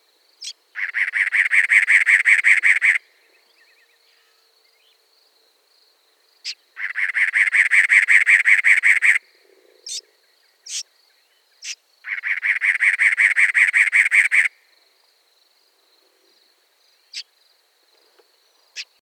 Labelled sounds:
Cactus Wren (Campylorhynchus brunneicapillus)